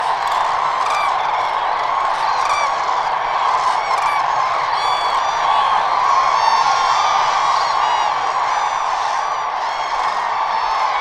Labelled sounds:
Common Crane (Grus grus)
- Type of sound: Group
- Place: Near Hula Valley Nature Preserve, HaZafon, Israel
- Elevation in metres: 60
- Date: 2017-11-20 06:30